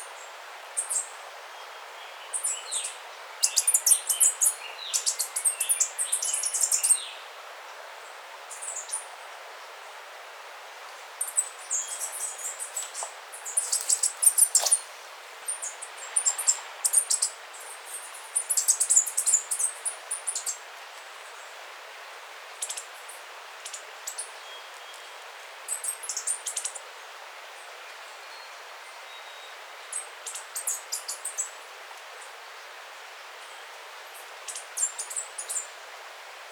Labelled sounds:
Black-cheeked Warbler (Basileuterus melanogenys)
- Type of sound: song?